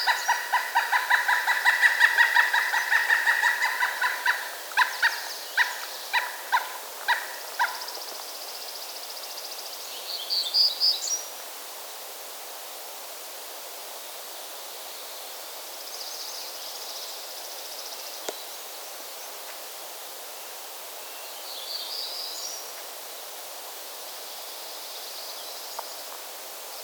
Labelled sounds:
Pileated Woodpecker (Dryocopus pileatus)
- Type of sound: call